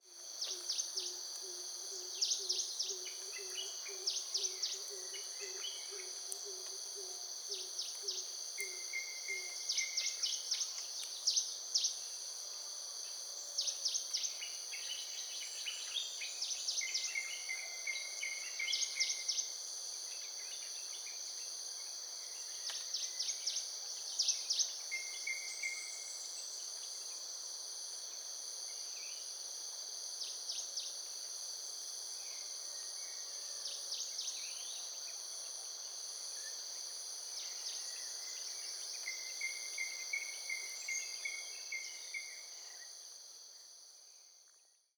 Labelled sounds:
Rufescent Prinia (Prinia rufescens)
- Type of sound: call, song
- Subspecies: dalatensis
- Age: adult
- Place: Cat Tien National Park, Đồng Nai, Vietnam
- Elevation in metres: 150
- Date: 2022-09-24 08:00